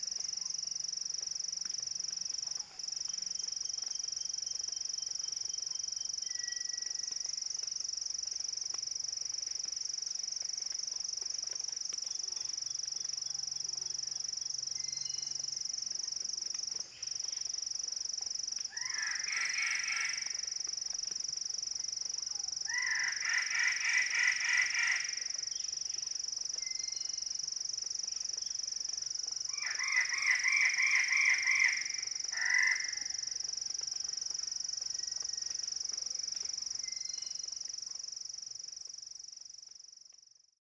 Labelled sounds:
Standardwing (Semioptera wallacii)
- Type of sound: song